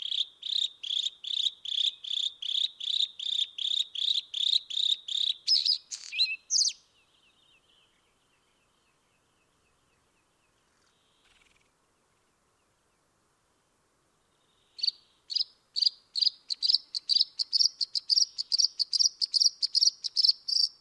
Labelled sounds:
Bluethroat (Luscinia svecica)
- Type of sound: song